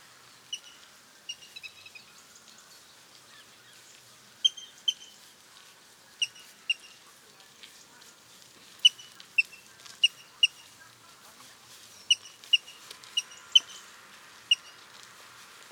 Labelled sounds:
Water Rail (Rallus aquaticus)
- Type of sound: call
- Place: Nieuwkoop, Nieuwkoop, South Holland, Netherlands
- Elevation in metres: 0
- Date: 2020-11-10 11:25